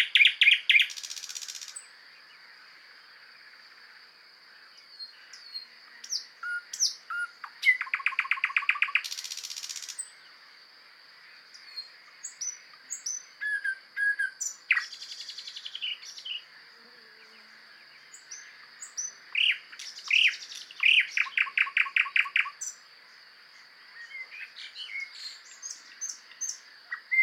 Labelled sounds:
Thrush Nightingale (Luscinia luscinia)
- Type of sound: song